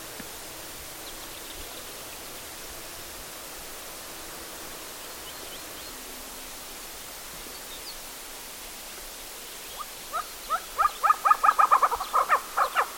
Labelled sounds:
Tibetan Snowcock (Tetraogallus tibetanus)
- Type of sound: song